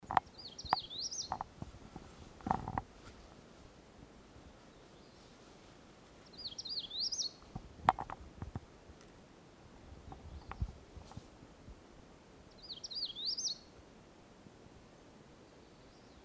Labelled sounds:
Magnolia Warbler (Setophaga magnolia)
- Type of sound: song
- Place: Division No. 7, Subd. D (near Sandringham), Division No. 7, Newfoundland and Labrador, Canada
- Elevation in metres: 190
- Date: 2015-06-13 16:00